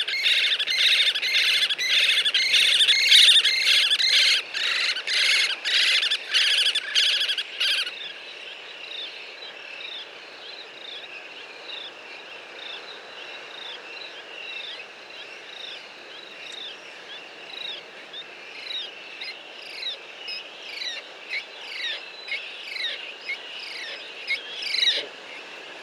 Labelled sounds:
Cassin's Auklet (Ptychoramphus aleuticus)
- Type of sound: song